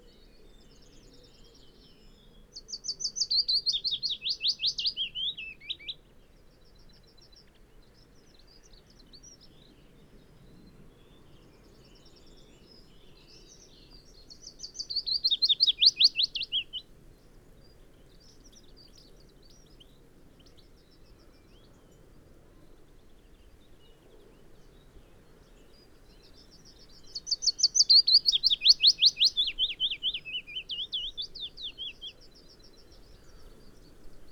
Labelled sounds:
Willow Warbler (Phylloscopus trochilus)
- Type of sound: song
- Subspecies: trochilus
- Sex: male
- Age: adult
- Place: Ryedale District (near West Lutton), North Yorkshire, England, United Kingdom
- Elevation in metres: 100
- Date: 2022-05-21 07:33